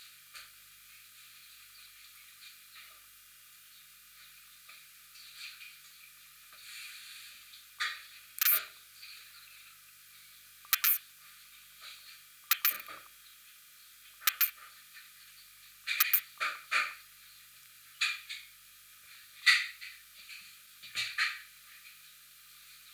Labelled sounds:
Cyprian Plump Bush-cricket (Isophya mavromoustakisi)
- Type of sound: calling song
- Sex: male
- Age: adult
- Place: Lemesos, Chandria (33° 0' E, 34° 57' N), coll. K.-G. Heller, location: loc_HEL01001, Cyprus
- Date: 2001-05-14
- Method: studio recording
- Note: original filename: ISMV0108.wav, intervals of one to several minutes between songs; Tier adult 10.05.2001, 1 kHz high pass